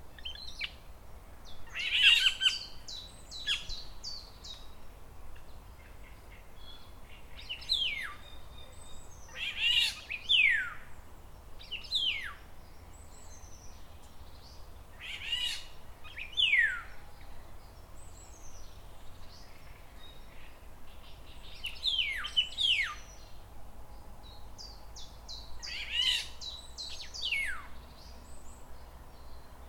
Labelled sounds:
Eurasian Golden Oriole (Oriolus oriolus)